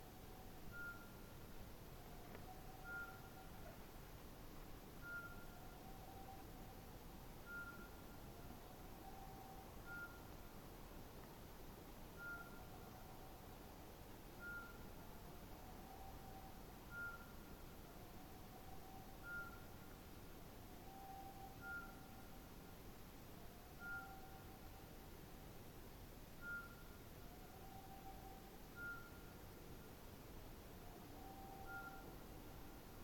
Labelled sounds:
Eurasian Pygmy Owl (Glaucidium passerinum)
- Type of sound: song